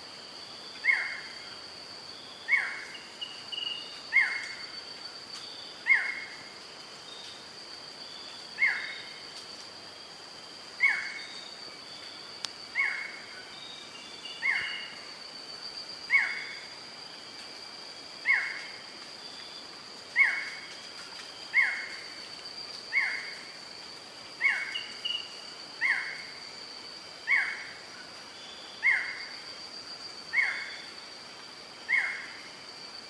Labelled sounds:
Barred Forest Falcon (Micrastur ruficollis)
- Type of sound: song